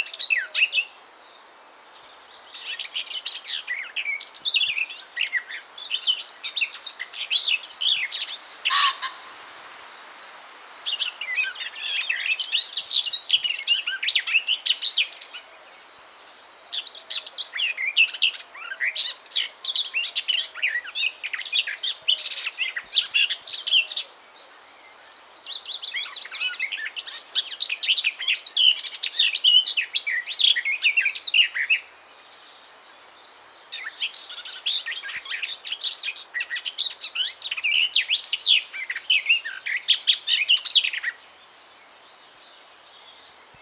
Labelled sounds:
Garden Warbler (Sylvia borin)
- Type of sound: song